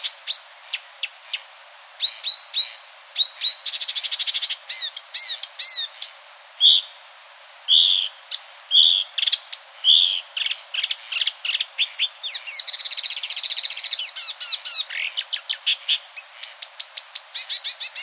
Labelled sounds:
Marsh Warbler (Acrocephalus palustris)